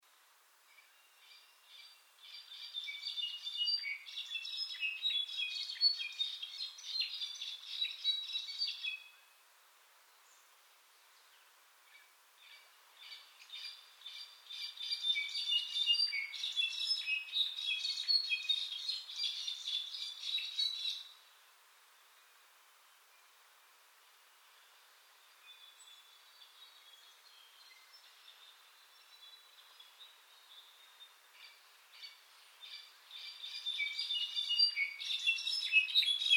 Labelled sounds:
Brown-backed Solitaire (Myadestes occidentalis)
- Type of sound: song
- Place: cuetzalan, Mexico
- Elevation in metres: 1200
- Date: 2013-08-15 10:00